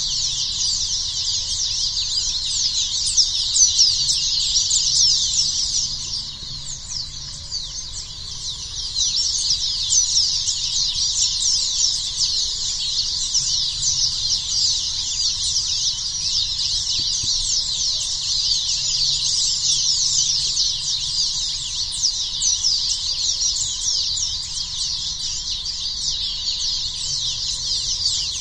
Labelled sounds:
Ruddy-breasted Seedeater (Sporophila minuta)
- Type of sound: call